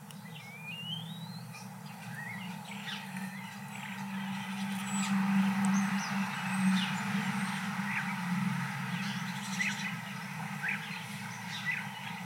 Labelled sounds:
Common Starling (Sturnus vulgaris)